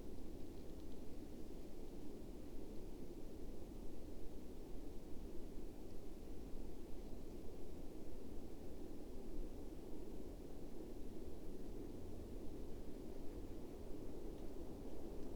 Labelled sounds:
Great Grey Owl (Strix nebulosa)
- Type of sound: song